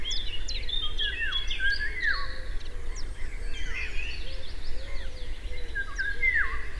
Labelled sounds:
Eurasian Golden Oriole (Oriolus oriolus)
- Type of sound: call, song
- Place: Hensies, Hainaut, Wallonie, Belgium
- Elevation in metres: 20
- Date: 2020-06-03 10:00